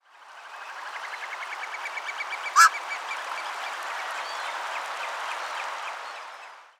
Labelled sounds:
Black-crowned Night Heron (Nycticorax nycticorax)
- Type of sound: flight call
- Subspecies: obscurus
- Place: Humedal Rio Lluta, Chile
- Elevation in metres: 10
- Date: 2020-02-05 07:30
- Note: ZOOM0049_Tr1 - Huairavo.WAV